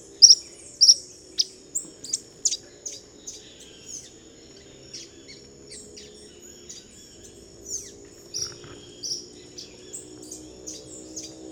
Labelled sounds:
Scaly-breasted Hummingbird (Phaeochroa cuvierii)
- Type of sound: song